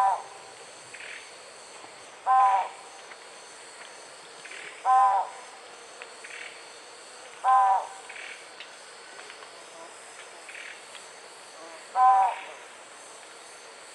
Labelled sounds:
Broad-billed Motmot (Electron platyrhynchum)